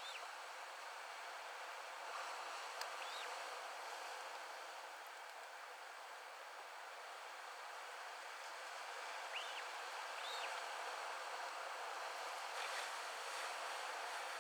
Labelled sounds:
Elliot's Storm Petrel (Oceanites gracilis)